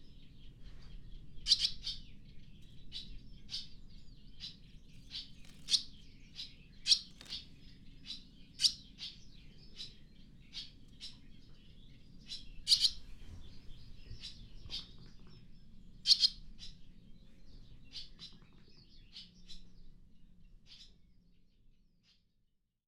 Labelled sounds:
Barn Swallow (Hirundo rustica)